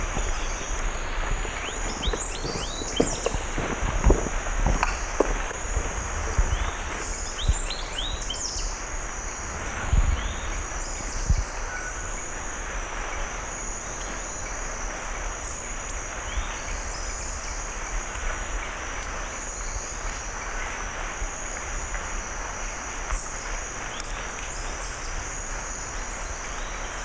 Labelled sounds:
Plumbeous Euphonia (Euphonia plumbea)
- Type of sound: song?
- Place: La Escalera, Sierra de Lema, Bolívar, Venezuela
- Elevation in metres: 1300
- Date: 1994-07-14